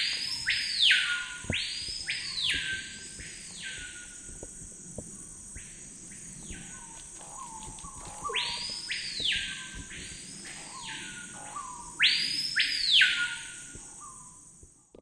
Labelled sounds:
Screaming Piha (Lipaugus vociferans)
- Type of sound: song